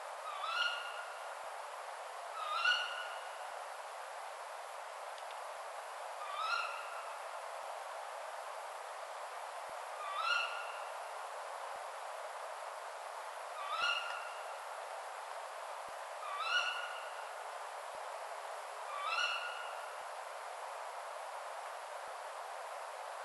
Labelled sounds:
Tawny Owl (Strix aluco)
- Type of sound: call